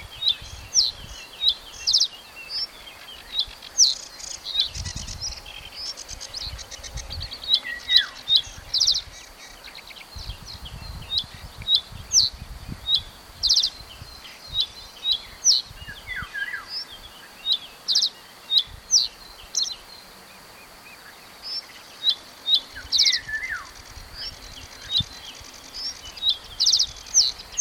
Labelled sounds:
Common Reed Bunting (Emberiza schoeniclus)
- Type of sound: song